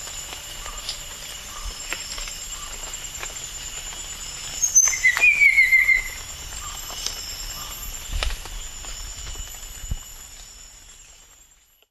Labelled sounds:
Brown-chested Jungle Flycatcher (Cyornis brunneatus)
- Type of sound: song